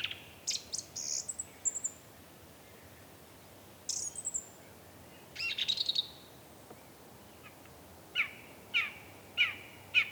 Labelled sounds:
Song Thrush (Turdus philomelos)
- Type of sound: song